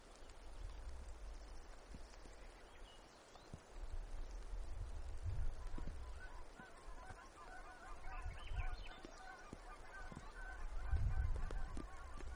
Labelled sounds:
Canada Goose (Branta canadensis)
- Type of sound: call
- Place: Walker Lake Swan Island, Alaska, United States
- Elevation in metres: 218
- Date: 2014-06-16